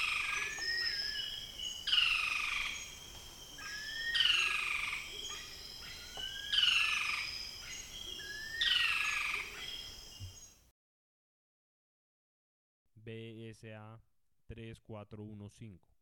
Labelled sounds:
Olive-backed Foliage-gleaner (Automolus infuscatus)